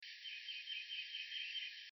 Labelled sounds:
Black-crested Titmouse (Baeolophus atricristatus)
- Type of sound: song
- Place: Monterrey, San Pedro Garza García, Nuevo León, Mexico
- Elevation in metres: 1300
- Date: 2021-06-16 06:49